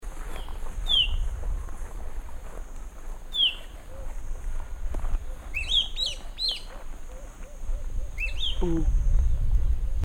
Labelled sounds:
Micronesian Starling (Aplonis opaca)
- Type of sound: song
- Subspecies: orii
- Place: Palau Ngarmeduu Bay Conservation Area, Koror, Palau
- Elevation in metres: 10